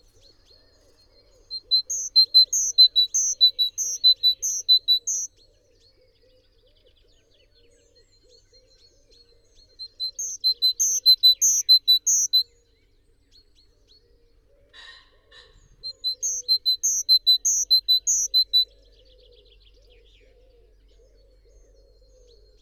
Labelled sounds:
Great Tit (Parus major)
- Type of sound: song